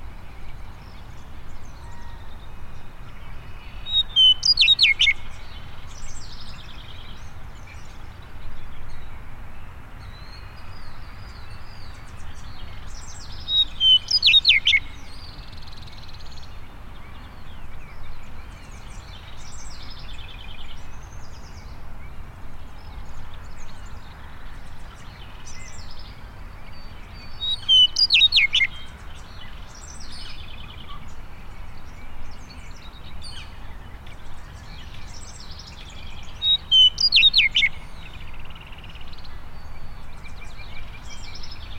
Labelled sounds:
Western Meadowlark (Sturnella neglecta)
- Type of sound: song